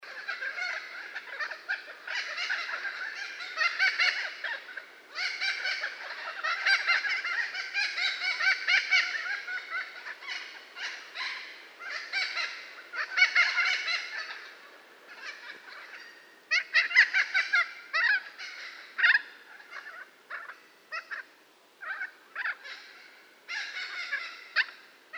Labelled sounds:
Thick-billed Parrot (Rhynchopsitta pachyrhyncha)
- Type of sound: call
- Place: Cerro Cinco Millas, near Madera, Chihuahua, Mexico
- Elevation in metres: 2600
- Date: 2013-08-10 10:29
- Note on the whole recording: calls of birds at a colony